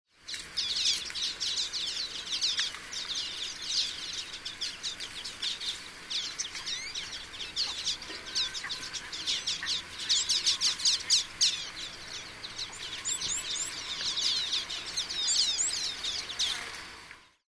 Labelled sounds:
Black-rumped Waxbill (Estrilda troglodytes)
- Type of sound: call
- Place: Damongo road, Northern, Ghana
- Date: 2022-03-15 15:00